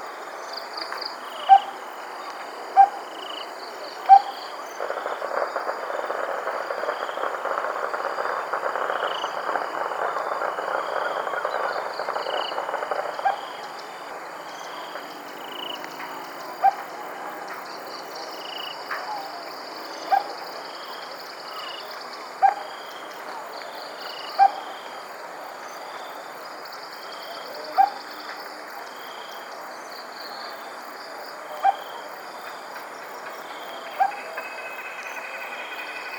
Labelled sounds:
Coppersmith Barbet (Psilopogon haemacephalus)
- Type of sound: call